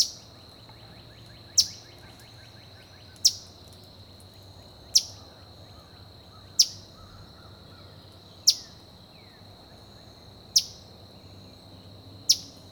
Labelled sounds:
Swainson's Warbler (Limnothlypis swainsonii)